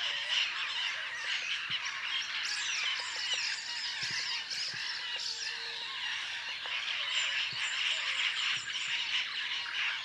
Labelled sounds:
White-fronted Amazon (Amazona albifrons)
- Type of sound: call